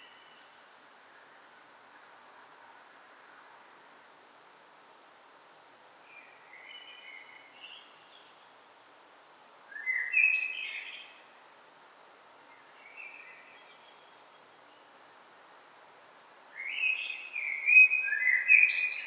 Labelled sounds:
Common Blackbird (Turdus merula)
- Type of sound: song